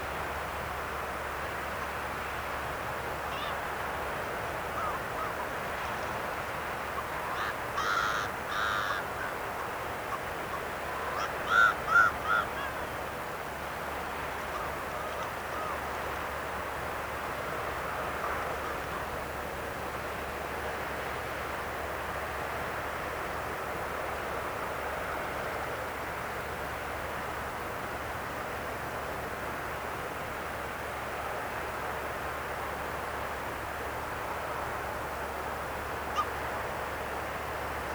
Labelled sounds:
Slender-billed Gull (Chroicocephalus genei)
- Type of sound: call, song
- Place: Arrondissement d'Arles (near Arles), Bouches-du-Rhone, Provence-Alpes-Côte d'Azur, France
- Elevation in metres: 0
- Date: 2022-04-06 06:00